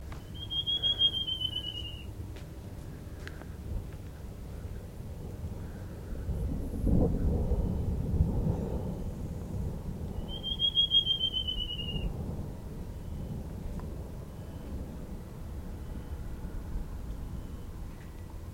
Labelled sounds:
Slaty-crowned Antpitta (Grallaricula nana)
- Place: Paramo Belmira, Colombia
- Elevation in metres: 2700
- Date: 2009-06-08 16:30